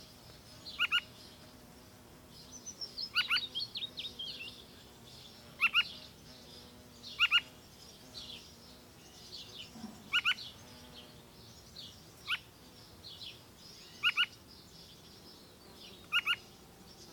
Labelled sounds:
Eurasian Golden Oriole (Oriolus oriolus)
- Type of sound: call, song
- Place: Gmina Krzemieniewo (near Bojanice), leszczyński, Wielkopolskie, Poland
- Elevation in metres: 100
- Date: 2022-07-23 07:38
- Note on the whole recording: Small old orchard in the smal village. Bird (probably juvenile) calling from a tree top. Another bird nearby. Background noise: insects, farmers life, Passer domesticus flock. Recorder Zoom H5 + Sennheiser MKE 600. Left recorder. No edit. Probably the same bird as on XC738962